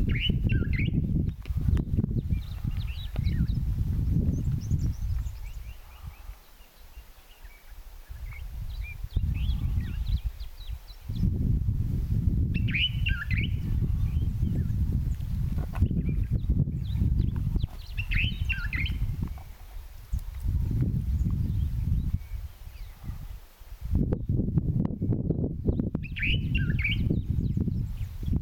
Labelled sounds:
African Red-eyed Bulbul (Pycnonotus nigricans)
- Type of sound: call